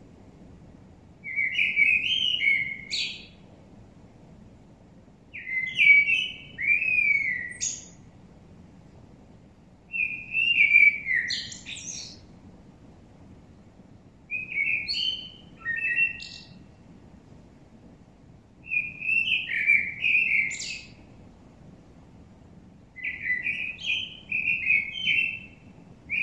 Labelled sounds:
Common Blackbird (Turdus merula)
- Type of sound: song